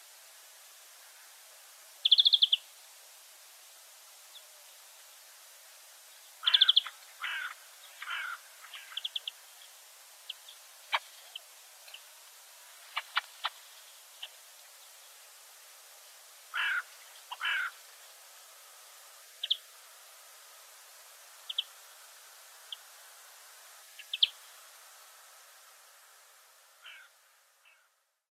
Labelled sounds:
European Greenfinch (Chloris chloris)
- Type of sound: call